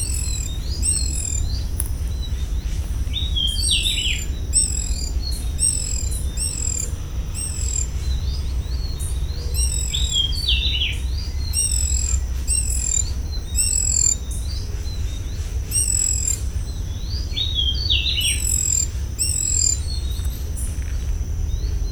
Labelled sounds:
Violet-bellied Hummingbird (Chlorestes julie)
- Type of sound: song